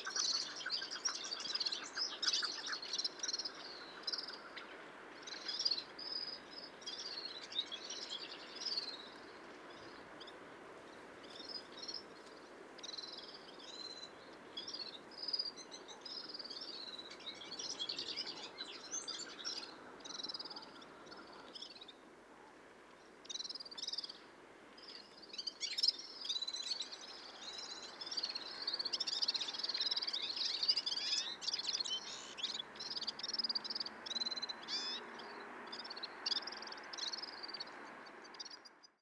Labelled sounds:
Red-fronted Serin (Serinus pusillus)
- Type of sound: song